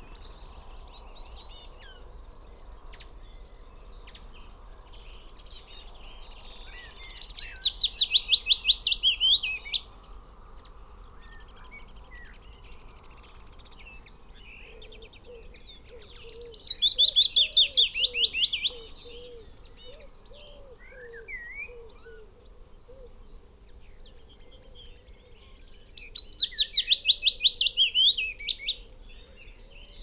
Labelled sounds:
Willow Warbler (Phylloscopus trochilus)
- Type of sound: song